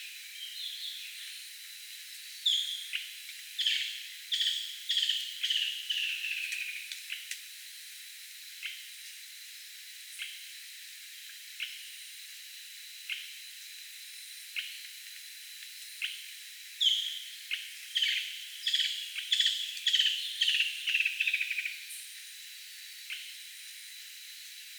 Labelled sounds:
Mangrove Kingfisher (Halcyon senegaloides)
- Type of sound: song